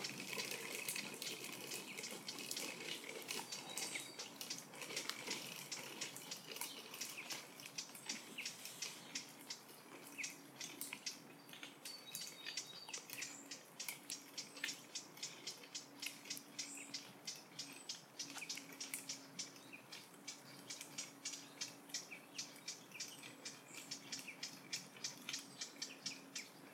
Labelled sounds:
Eurasian Blackcap (Sylvia atricapilla)
- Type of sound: call